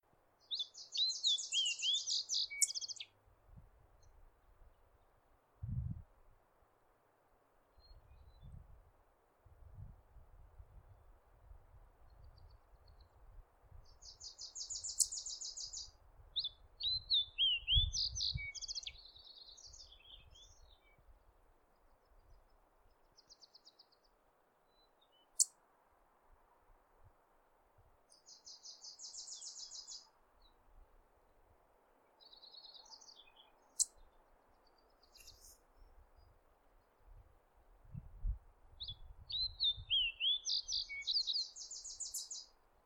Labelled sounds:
Red Fox Sparrow (Passerella iliaca)
- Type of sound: song
- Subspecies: zaboria
- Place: Gold Mint Trailhead, Hatcher Pass, near Palmer, Alaska, United States
- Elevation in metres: 550
- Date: 2017-05-25 10:00
- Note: photographed